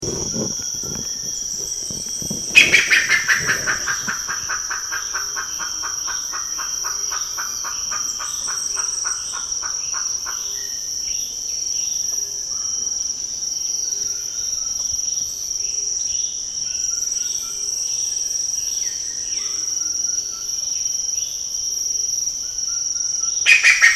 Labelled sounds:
Malayan Peacock-Pheasant (Polyplectron malacense)
- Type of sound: call
- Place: Pahang; Deerland, Malaysia
- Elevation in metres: 70
- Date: 2018-03-18 08:00